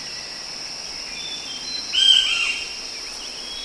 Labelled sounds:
Crimson-winged Woodpecker (Picus puniceus)
- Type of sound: call
- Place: The Gap, Selangor, Malaysia
- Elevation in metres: 900
- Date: 2014-07-24 09:30